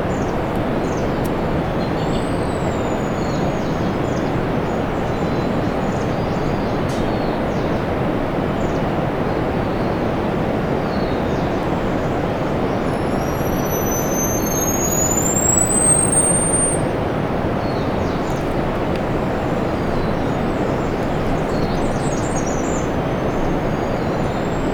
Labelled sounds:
Barred Fruiteater (Pipreola arcuata)
- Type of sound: song